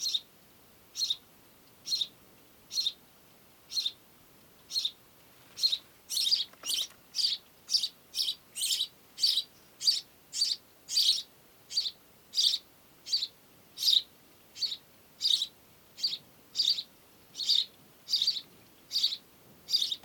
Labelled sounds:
House Sparrow (Passer domesticus)
- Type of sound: song